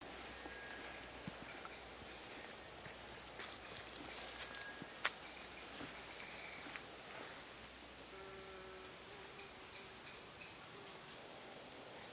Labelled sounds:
Snethlage's Tody-Tyrant (Hemitriccus minor)
- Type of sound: flight call, song
- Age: adult
- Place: Feliz Natal, Fazenda Bahia, Mato Grosso, Brazil
- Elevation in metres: 360
- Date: 2023-02-22 9:38
- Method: in the hand